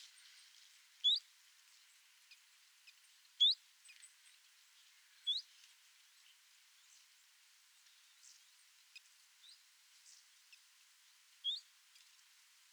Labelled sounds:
Common Chiffchaff (Phylloscopus collybita)